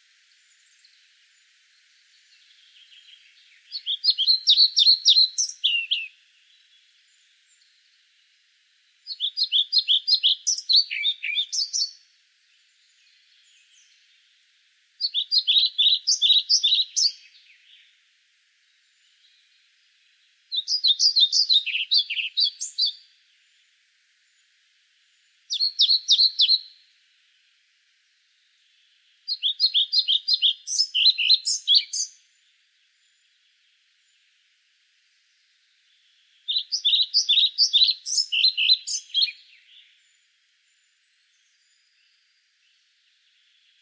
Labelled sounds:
European Pied Flycatcher (Ficedula hypoleuca)
- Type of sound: song